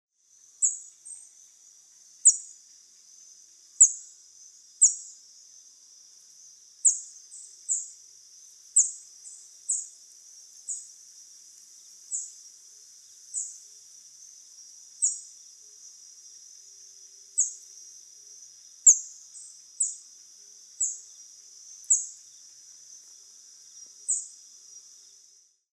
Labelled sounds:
African Pygmy Kingfisher (Ispidina picta)
- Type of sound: call
- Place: Danish Forest, Arusha, Tanzania
- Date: 2019-11-09 12:00